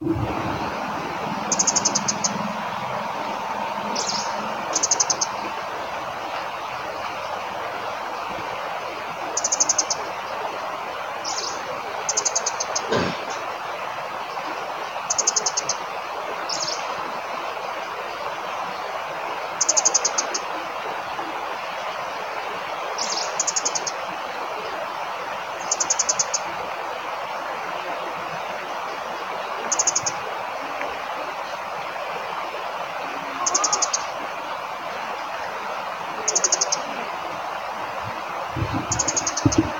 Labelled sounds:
Asian Brown Flycatcher (Muscicapa dauurica)
- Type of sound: call
- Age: adult
- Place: Alagarmalai R.F., Madurai, Tamil Nadu, India
- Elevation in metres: 360
- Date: 2021-11-14 16:30